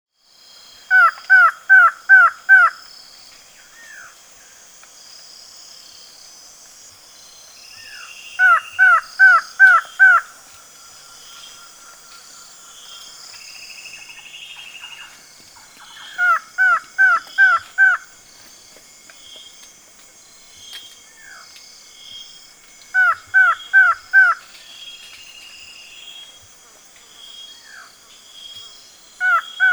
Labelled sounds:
White-shouldered Antshrike (Thamnophilus aethiops)
- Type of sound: song
- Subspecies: atriceps
- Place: Cristalino Jungle Lodge, MT, Brazil
- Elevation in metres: 200
- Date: 2011-08-16 15:45
- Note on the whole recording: Natural vocalization. Close range from just overhead in dense undergrowth. Not far from river edge